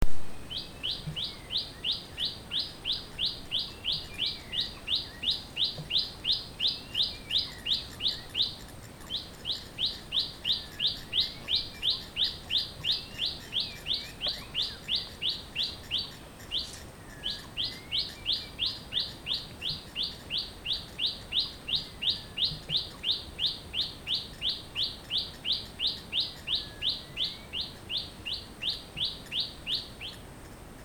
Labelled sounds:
Little Spiderhunter (Arachnothera longirostra)
- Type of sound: call
- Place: Falam (near Rihkhawdar), Falam, Chin State, Myanmar
- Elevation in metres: 1000
- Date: 2018-01-27 07:30